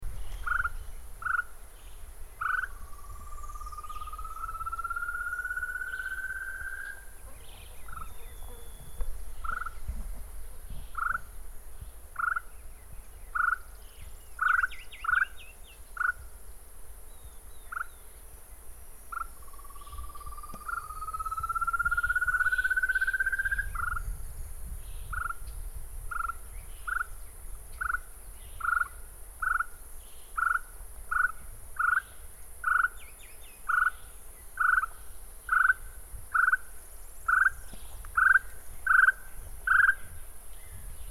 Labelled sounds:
Rufous-tailed Antthrush (Chamaeza ruficauda)
- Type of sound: song
- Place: Forestal Belga (Cruce Caballero), San Pedro, Misiones, Argentina
- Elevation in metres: 420
- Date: 2019-10-15 10:00
- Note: BLL526-32 "AVES ARGENTINAS/AOP Inventario Fauna"